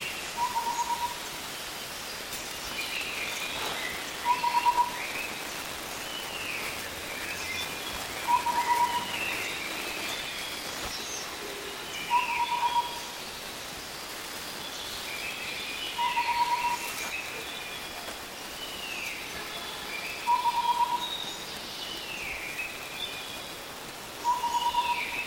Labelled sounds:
Sri Lanka Scimitar Babbler (Pomatorhinus melanurus)
- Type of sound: call, song
- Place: Kandy, Sri Lanka
- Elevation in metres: 600
- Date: 2014-12-11 06:30